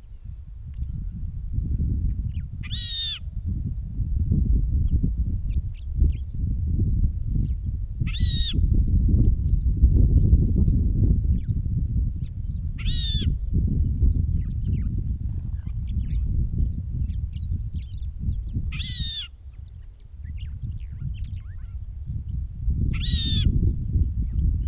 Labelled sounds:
Cape Longclaw (Macronyx capensis)
- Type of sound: call